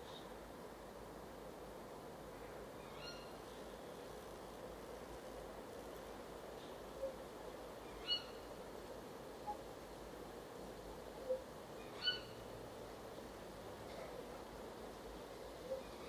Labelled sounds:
Tawny Owl (Strix aluco)
- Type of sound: call